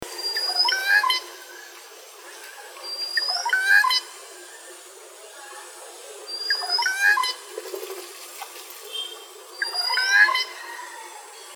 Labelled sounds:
Rufous Treepie (Dendrocitta vagabunda)
- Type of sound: call, song
- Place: Aldona, North Goa, Goa, India
- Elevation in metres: 0
- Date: 2012-05-18 09:22